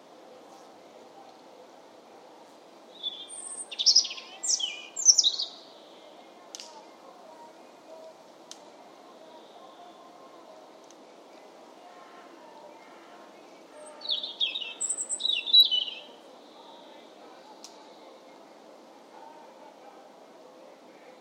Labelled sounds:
European Robin (Erithacus rubecula)
- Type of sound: song